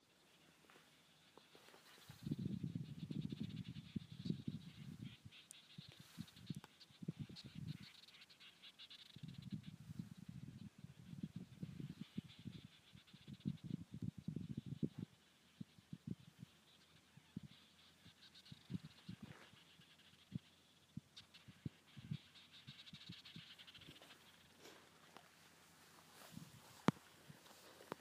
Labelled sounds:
Markham's Storm Petrel (Hydrobates markhami)
- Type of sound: song
- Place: Arica, Arica, Arica y Parinacota, Chile
- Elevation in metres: 650
- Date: 2016-07-19 20:30